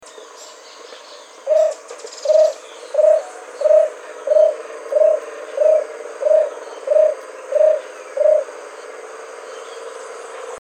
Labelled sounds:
Scarlet-crowned Barbet (Capito aurovirens)
- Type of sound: song
- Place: Yarinacocha, Ucayali, Peru
- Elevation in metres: 250
- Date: 2009-12-07 06:55